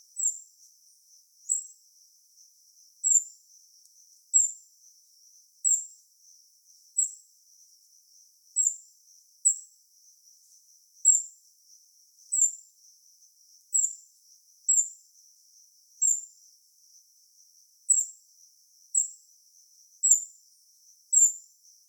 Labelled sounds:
Western Spindalis (Spindalis zena)
- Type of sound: call